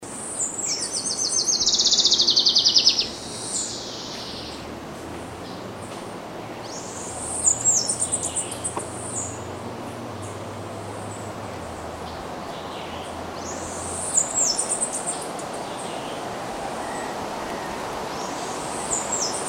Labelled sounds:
Adelaide's Warbler (Setophaga adelaidae)
- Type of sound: song
- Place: Puerto Rico Cambelache Forest, Puerto Rico
- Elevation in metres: 25
- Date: 2009-03-29 11:10